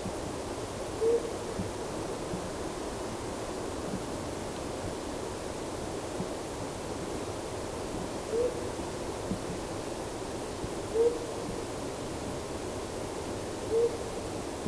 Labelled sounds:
Flammulated Owl (Psiloscops flammeolus)
- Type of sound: call